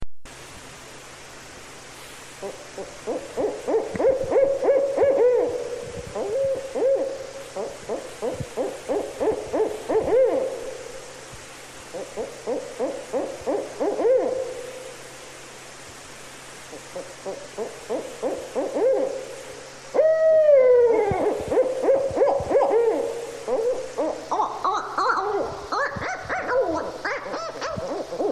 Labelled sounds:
Barred Owl (Strix varia)
- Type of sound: call, duet
- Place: Venner Meadows Road, Okanagan-Similkameen, British Columbia, Canada
- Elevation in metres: 1300
- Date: 1989-04-08 21:00
- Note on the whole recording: /Users/peterward/Desktop/One Sennheiser directional microphone with Marantz cassette recorder.pdf Two birds, likely Male and female, calling in a remarkable duet